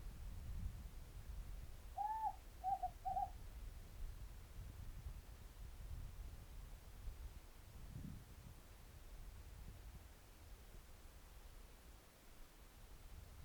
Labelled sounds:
Desert Owl (Strix hadorami)
- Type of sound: call
- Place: AlMu'tadil, AlUla, Al Madinah Province, Saudi Arabia
- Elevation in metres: 850
- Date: 2021-01-01 19:00
- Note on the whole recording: Not exact location; bird observed calling from high up a sandstone cliff